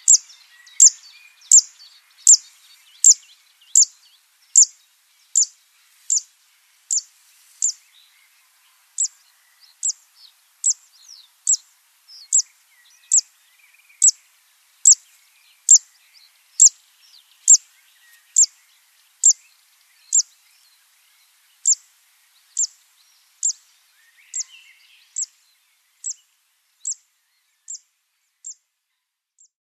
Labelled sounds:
Zitting Cisticola (Cisticola juncidis)